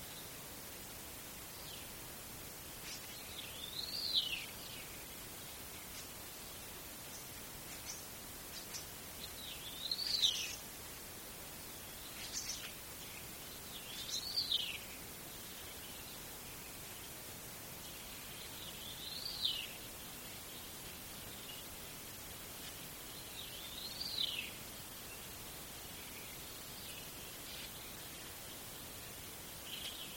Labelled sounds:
Sunda Bush Warbler (Horornis vulcanius)
- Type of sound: song